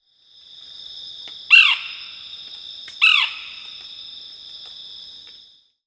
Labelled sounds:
Australian Owlet-nightjar (Aegotheles cristatus)
- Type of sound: call
- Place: Dharug National Park (near Gunderman), New South Wales, Australia
- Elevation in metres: 220
- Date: 2015-03-19 21:30
- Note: Short calls